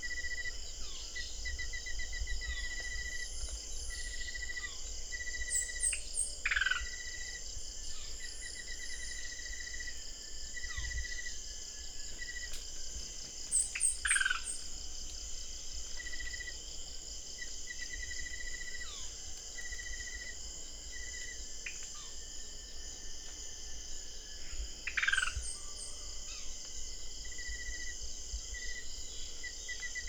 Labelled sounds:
Rusty-fronted Tody-Flycatcher (Poecilotriccus latirostris)